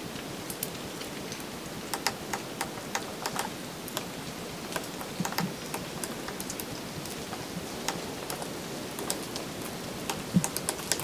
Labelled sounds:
Ecuadorian Piculet (Picumnus sclateri)
- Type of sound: drumming